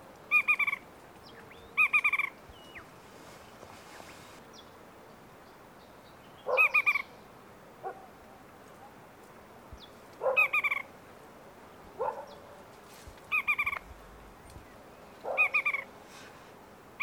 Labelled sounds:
Unicolored Tapaculo (Scytalopus unicolor)
- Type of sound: song